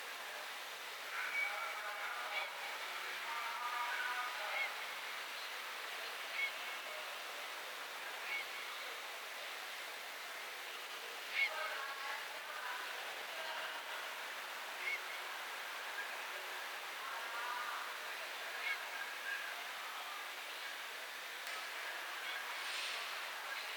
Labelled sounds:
Grey Heron (Ardea cinerea)
- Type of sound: nocturnal flight call
- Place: Plaça Vila VNG - Catalunya, Spain
- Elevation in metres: 20
- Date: 2022-09-19 23:20